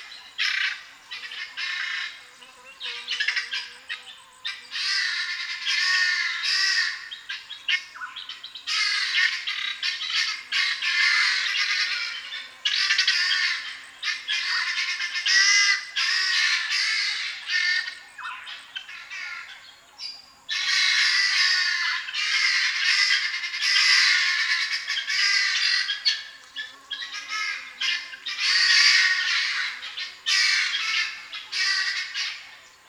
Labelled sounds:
Helmeted Guineafowl (Numida meleagris)
- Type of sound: call